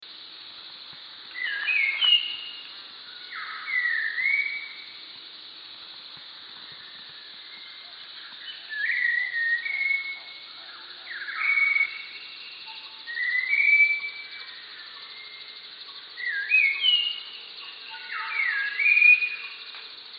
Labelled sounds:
White-chested Alethe (Chamaetylas fuelleborni)
- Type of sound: song
- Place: Amani Mountain Reserve, Tanga, Tanzania
- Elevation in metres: 1100
- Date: 2017-10-16 17:15
- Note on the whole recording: Probably the same bird as XC429870